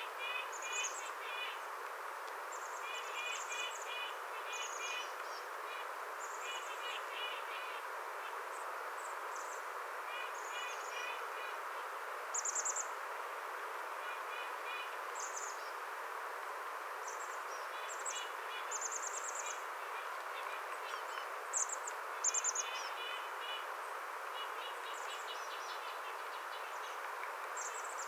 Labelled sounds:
Red-breasted Nuthatch (Sitta canadensis)
- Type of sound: song